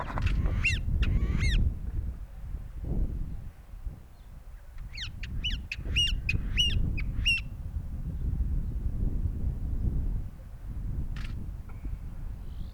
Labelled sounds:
Ground Woodpecker (Geocolaptes olivaceus)
- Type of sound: call
- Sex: male
- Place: Sani Pass road, Lesotho
- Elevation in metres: 2900
- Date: 2017-02-13 11:15
- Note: Recording unedited. It was very windy. Up to 6 birds present, but only one calling regularly. Territorial call from a large boulder